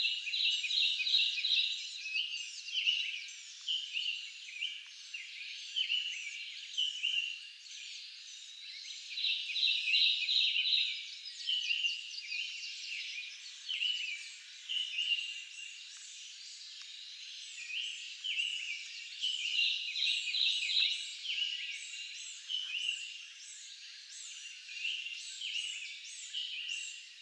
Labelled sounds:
Summer Tanager (Piranga rubra)
- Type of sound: song